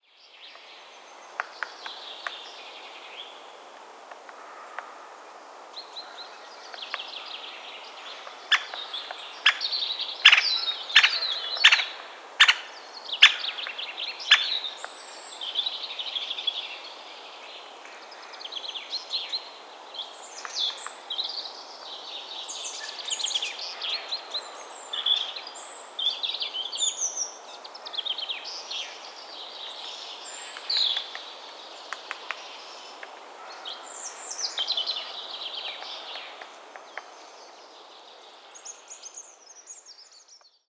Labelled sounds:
White-backed Woodpecker (Dendrocopos leucotos)
- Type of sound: call, excitement call, pecking
- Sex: female
- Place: Uusimaa, Finland
- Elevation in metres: 10
- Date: 2021-04-04 00:00
- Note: No exact location given, protecting the rare species